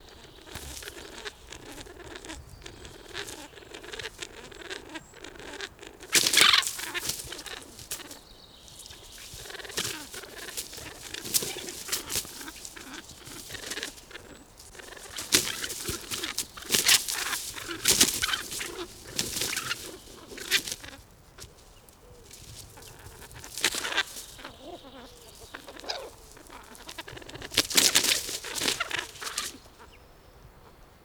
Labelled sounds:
Common Pheasant (Phasianus colchicus)
- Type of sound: call, wingflaps
- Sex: male
- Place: Kielder, Northumberland, England, United Kingdom
- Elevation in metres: 240
- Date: 1993-03-27 06:30
- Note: physical combat 2 males, threat purrs and wing strikes